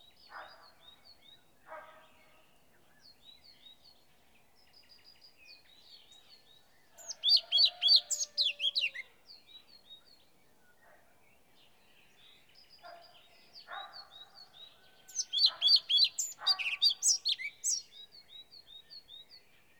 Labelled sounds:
European Pied Flycatcher (Ficedula hypoleuca)
- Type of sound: song